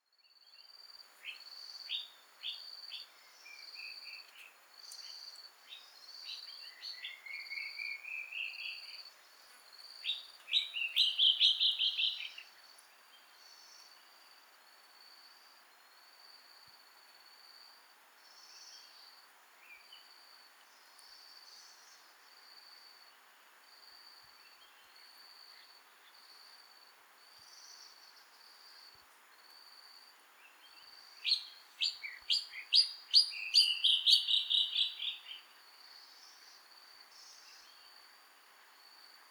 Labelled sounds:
Square-tailed Drongo-Cuckoo (Surniculus lugubris)
- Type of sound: call, song
- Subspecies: barussarum
- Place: Nam Kat Yorla Pa (waterfall road), Oudomxay, Laos
- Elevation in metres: 950
- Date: 2024-03-30 17:30